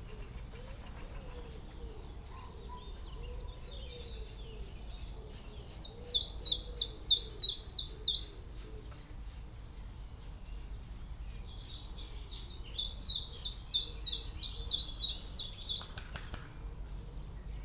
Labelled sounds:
Common Chiffchaff (Phylloscopus collybita)
- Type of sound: song